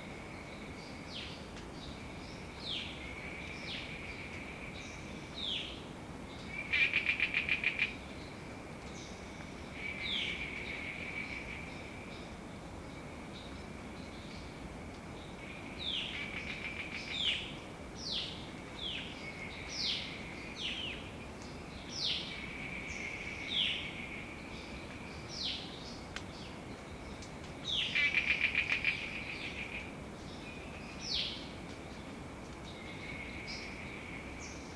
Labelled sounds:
White-capped Tanager (Sericossypha albocristata)